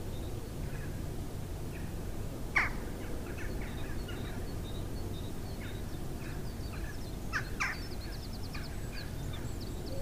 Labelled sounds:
Western Jackdaw (Coloeus monedula)
- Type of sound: call
- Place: 's-Gravenzande, Westland, Zuid-Holland, Netherlands
- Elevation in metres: 0
- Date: 2021-06-13 05:18